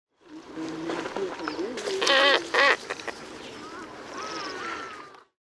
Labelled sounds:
Glossy Ibis (Plegadis falcinellus)
- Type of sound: call
- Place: Lake Awassa, Ethiopia
- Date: 2015-12-16 18:00